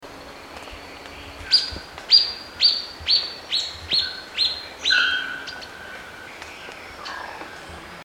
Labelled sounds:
Olivaceous Woodcreeper (Sittasomus griseicapillus)
- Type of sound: song
- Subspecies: griseicapillus
- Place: Mata dos Caetés, Vargem Alta-ES, Espírito Santo, Brazil
- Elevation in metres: 950
- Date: 2020-11-27 06:00